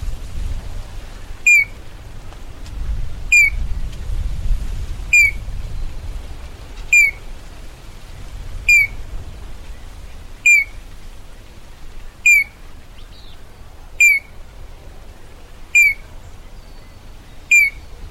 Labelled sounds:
Collared Crescentchest (Melanopareia torquata)
- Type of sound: song